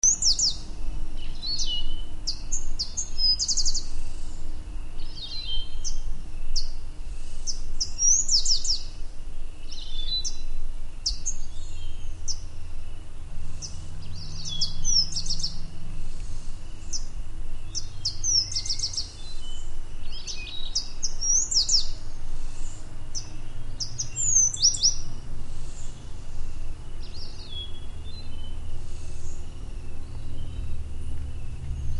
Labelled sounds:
Rufous-capped Brushfinch (Atlapetes pileatus)
- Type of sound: song
- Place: La Cumbre, Cerro San Felipe, Oaxaca, Mexico
- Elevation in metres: 2700
- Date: 2007-05-29 07:15